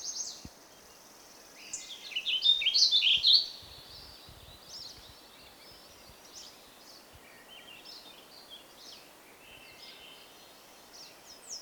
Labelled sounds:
Warbling Vireo (Vireo gilvus)
- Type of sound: song